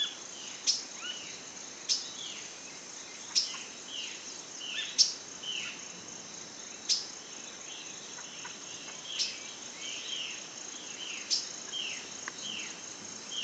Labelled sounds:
Plain-crowned Spinetail (Synallaxis gujanensis)
- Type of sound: song